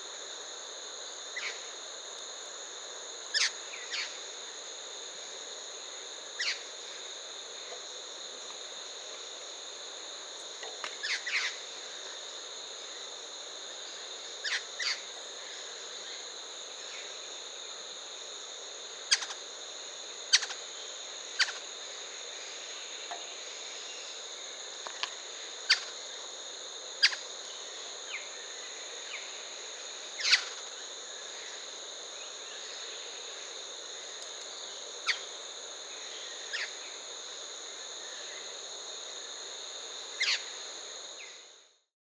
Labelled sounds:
Orange-billed Babbler (Argya rufescens)
- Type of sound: call